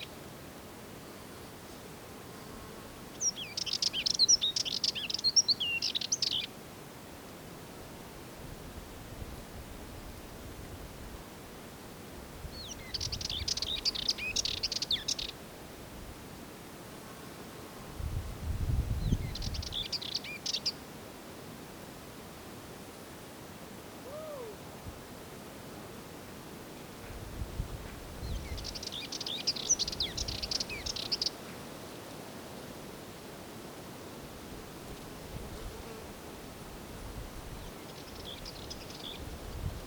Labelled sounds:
Sardinian Warbler (Curruca melanocephala)
- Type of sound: song